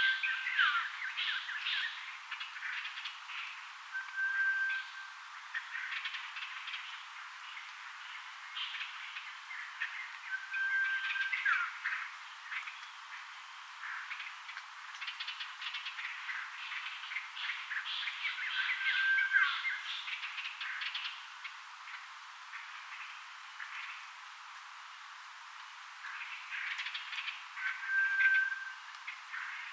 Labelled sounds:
Brown Illadopsis (Illadopsis fulvescens)
- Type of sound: song